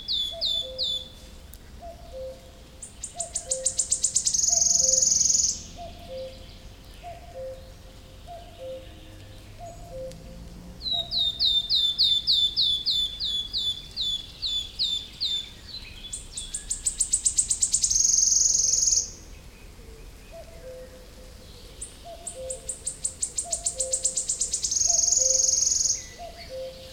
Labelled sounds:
Wood Warbler (Phylloscopus sibilatrix)
- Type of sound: song